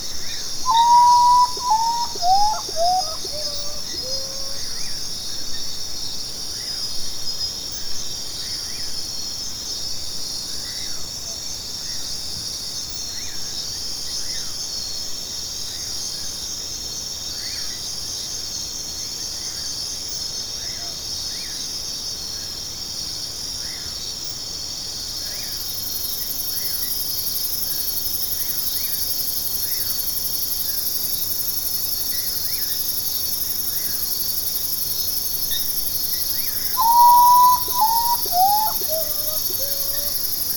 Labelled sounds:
Common Potoo (Nyctibius griseus)
- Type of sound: song
- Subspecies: griseus
- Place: Villavicencio, Meta, Colombia
- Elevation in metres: 750
- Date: 2021-01-21 08:00
- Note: The bird visits a perch near the road frequently (heard and seen 3 consecutive days at the same time approx 19:00)